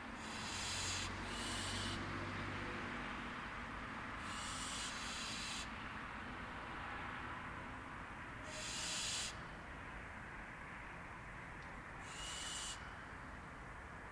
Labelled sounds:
Western Barn Owl (Tyto alba)